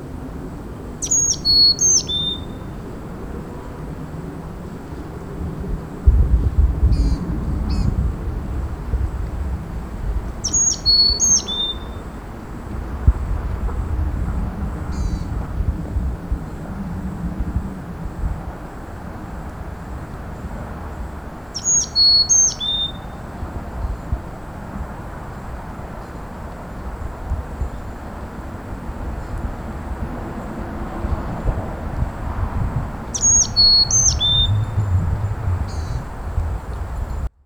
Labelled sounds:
Carolina Chickadee (Poecile carolinensis)
- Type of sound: song